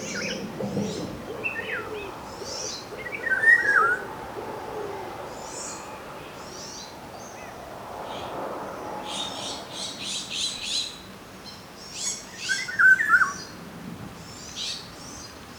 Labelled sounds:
Eurasian Golden Oriole (Oriolus oriolus)